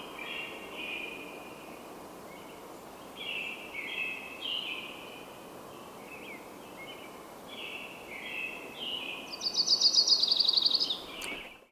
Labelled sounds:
Myrtle Warbler (Setophaga coronata)
- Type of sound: song